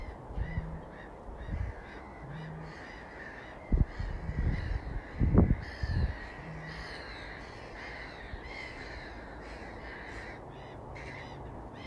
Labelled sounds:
Eurasian Bittern (Botaurus stellaris)
- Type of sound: song
- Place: Karlstad, Karlstad, Värmlands län, Sweden
- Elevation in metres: 50
- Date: 2020-04-04 16:30